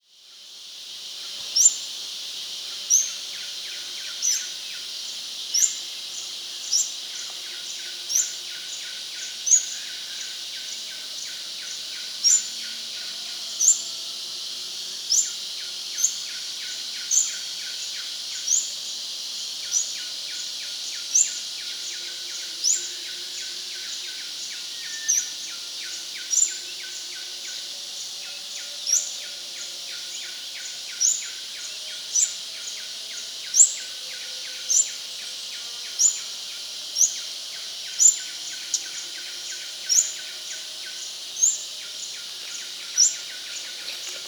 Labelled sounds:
Pygmy Flowerpecker (Dicaeum pygmaeum)
- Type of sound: call
- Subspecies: palawanorum
- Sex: male
- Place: Irawan Eco Park, Puerto Princesa, Palawan, MIMAROPA, Philippines
- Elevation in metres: 90
- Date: 2024-03-19 08:15
- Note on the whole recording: Yellow gape may indicate a young bird